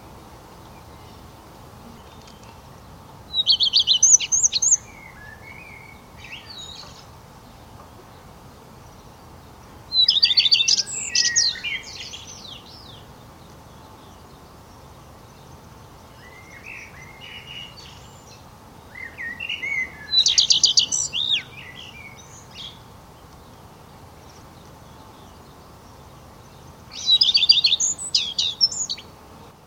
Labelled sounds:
Common Redstart (Phoenicurus phoenicurus)
- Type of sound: song